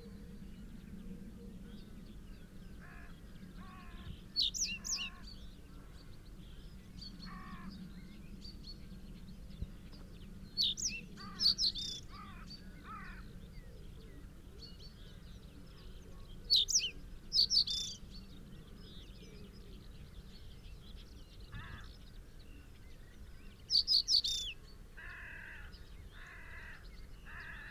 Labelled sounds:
Common Reed Bunting (Emberiza schoeniclus)
- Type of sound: song